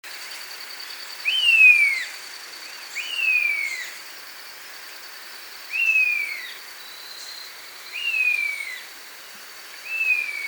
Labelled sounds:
Tufted Antshrike (Mackenziaena severa)
- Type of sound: whistle
- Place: Intervales State Park. Carmo road, Brazil
- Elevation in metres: 900
- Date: 2003-02-12 06:23
- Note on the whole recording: humid forest - in bamboo